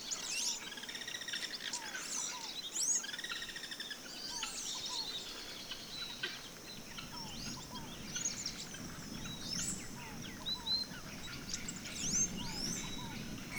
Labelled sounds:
Guira Cuckoo (Guira guira)
- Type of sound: alarme